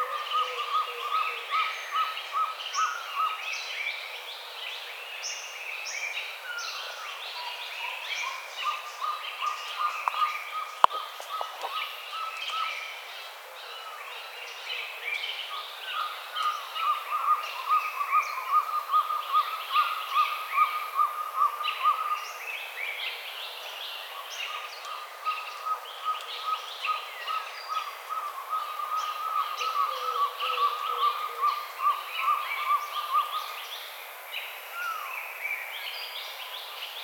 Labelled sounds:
Bar-tailed Trogon (Apaloderma vittatum)
- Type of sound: song